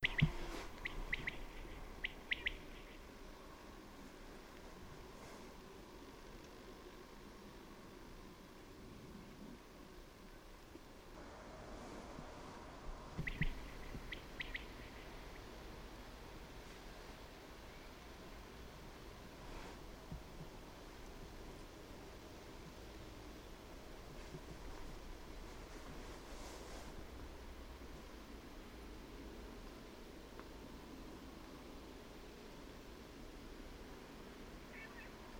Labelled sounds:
Common Quail (Coturnix coturnix)
- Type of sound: song
- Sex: male
- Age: adult
- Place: Torarp, Karlshamn Municipality, Blekinge län, Sweden
- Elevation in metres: 40
- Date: 2021-06-02 22:45